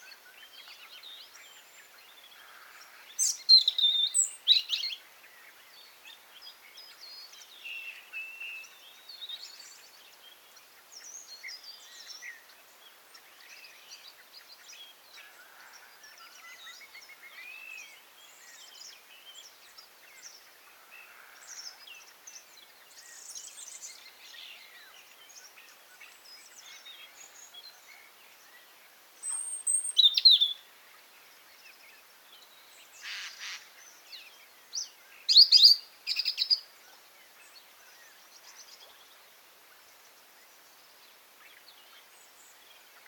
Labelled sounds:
European Robin (Erithacus rubecula)